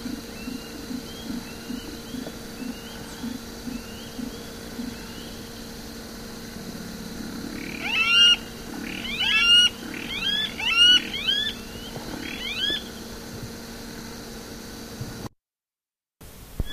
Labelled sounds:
Blackish Rail (Pardirallus nigricans)
- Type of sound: song